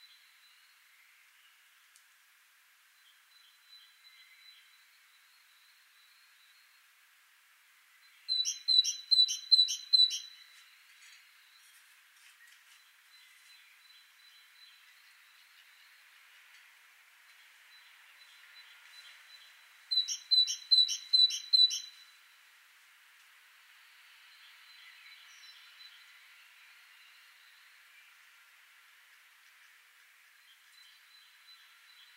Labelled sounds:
Great Tit (Parus major)
- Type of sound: song